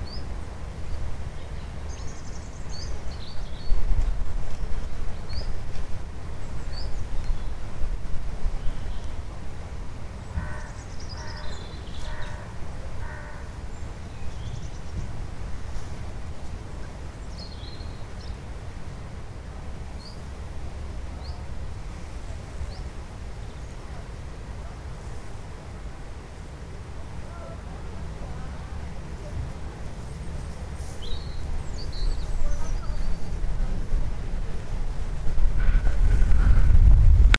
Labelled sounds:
Common Chiffchaff (Phylloscopus collybita)
- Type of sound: call